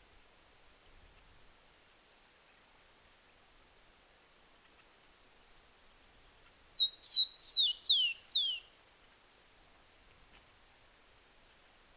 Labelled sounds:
Rufous-collared Sparrow (Zonotrichia capensis)
- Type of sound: song